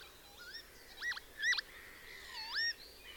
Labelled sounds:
Northern Lapwing (Vanellus vanellus)
- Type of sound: song
- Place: Bernissart, Hainaut, Wallonie, Belgium
- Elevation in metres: 20
- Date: 2020-05-03 18:30
- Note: Display Flight. HP Filter750Hz, -6dB. Telinga Pro 5 + Mixpre 3